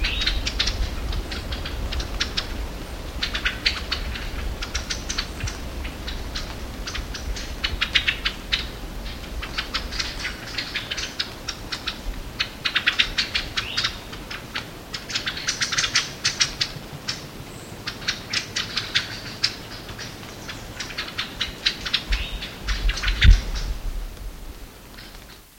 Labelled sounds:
Island Thrush (Turdus poliocephalus)
- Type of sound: call